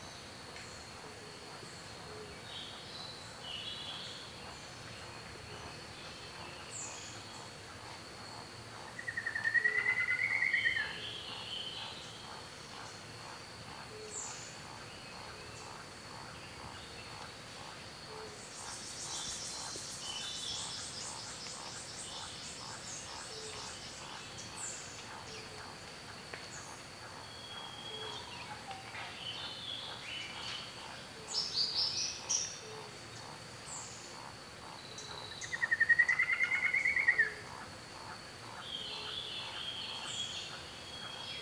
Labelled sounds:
Rusty-breasted Antpitta (Grallaricula ferrugineipectus)
- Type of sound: song